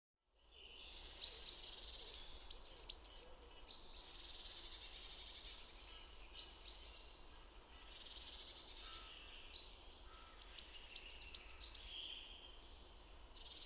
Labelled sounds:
Eurasian Blue Tit (Cyanistes caeruleus)
- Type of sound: song
- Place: Bierbeek, Vlaams-Brabant, Vlaanderen, Belgium
- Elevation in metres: 110
- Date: 2021-02-04 08:30